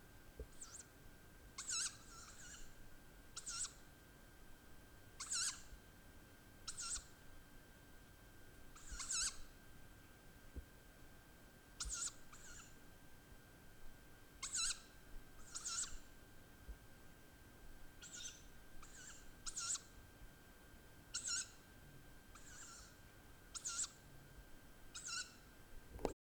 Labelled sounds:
Tawny Owl (Strix aluco)
- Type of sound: begging call